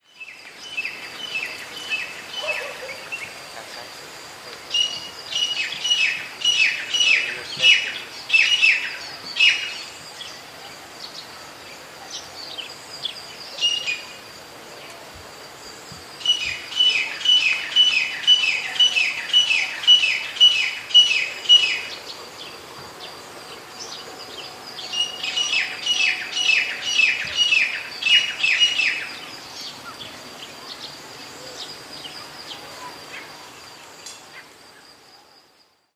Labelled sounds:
Grey Francolin (Ortygornis pondicerianus)
- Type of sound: song
- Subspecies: mecranensis
- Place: Bahmani, Minab, Hormozgan Province, Iran
- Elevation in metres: 30
- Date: 2019-04-30 17:00